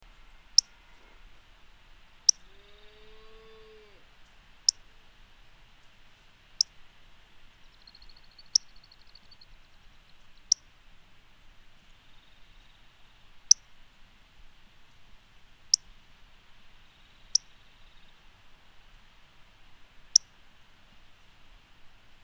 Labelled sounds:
Cream-winged Cinclodes (Cinclodes albiventris)
- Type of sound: call
- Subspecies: albiventris
- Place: Minas Canarias Road, Nazca, Peru
- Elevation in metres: 3950
- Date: 2011-03-30 09:55